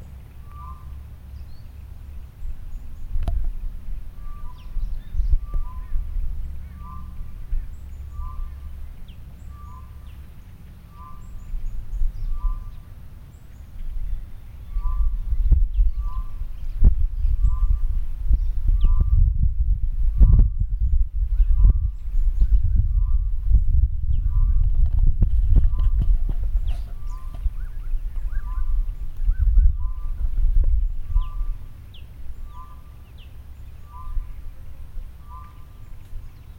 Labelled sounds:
Tropical Boubou (Laniarius major)
- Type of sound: song